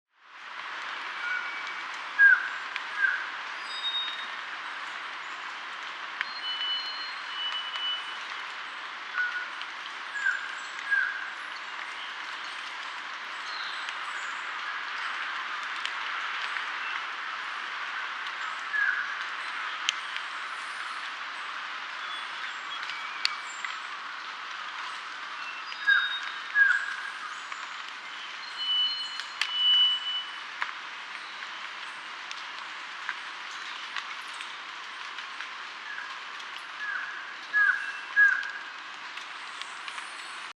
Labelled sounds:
Collared Trogon (Trogon collaris)
- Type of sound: song
- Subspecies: puella
- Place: Sendero los Quetzales (Cerro Punta side), Panama
- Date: 2015-03-03 06:00